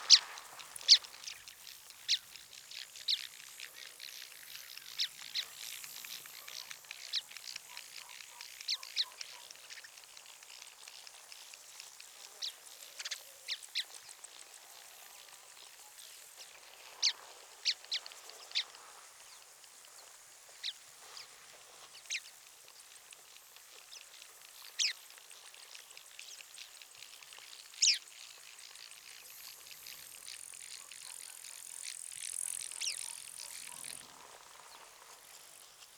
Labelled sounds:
Blyth's Pipit (Anthus godlewskii)
- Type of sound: flight call
- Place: Ögiy, Ulziit, Arkhangai, Mongolia
- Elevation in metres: 1300
- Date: 2022-09-09 08:00